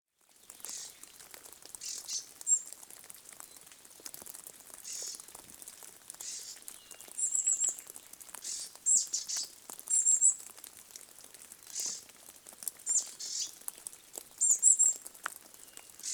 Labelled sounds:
Coal Tit (Periparus ater)
- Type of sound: call
- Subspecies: phaeonotus
- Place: Khakestar, Razavi Khorasan Province, Iran
- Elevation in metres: 1800
- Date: 2022-05-02 18:50